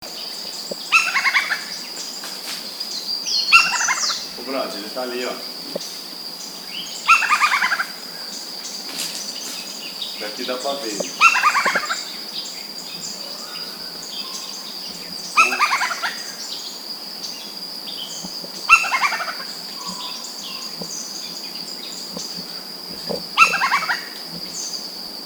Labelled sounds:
Lineated Woodpecker (Dryocopus lineatus)
- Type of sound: call
- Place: Monte Alegre, Telêmaco Borba, Paraná, Brazil
- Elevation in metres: 850
- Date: 2015-02-27 07:00
- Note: FCF01379 - Fonoteca Casa da Floresta